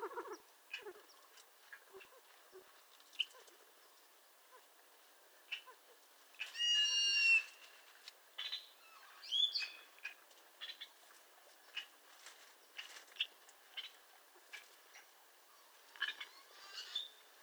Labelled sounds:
Great-tailed Grackle (Quiscalus mexicanus)